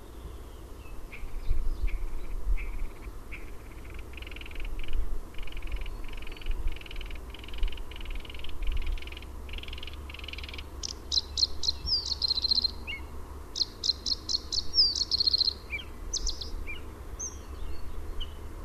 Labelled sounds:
Bluethroat (Luscinia svecica)